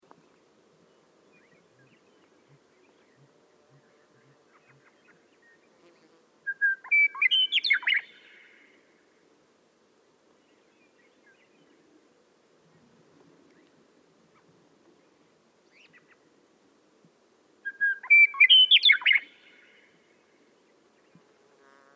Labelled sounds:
Western Meadowlark (Sturnella neglecta)
- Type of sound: song
- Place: Lava Beds National Monument, Siskiyou County, California, United States
- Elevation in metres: 1600
- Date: 2015-04-21 07:39
- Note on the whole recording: Note the faint calling of a Sooty Grouse in the background; also note an echo of the WEME song from nearby rock outcrop